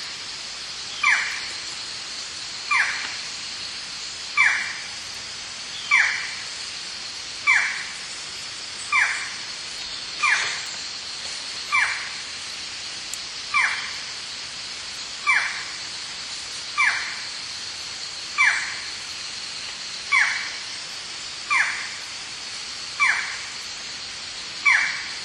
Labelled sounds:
Barred Forest Falcon (Micrastur ruficollis)
- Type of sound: call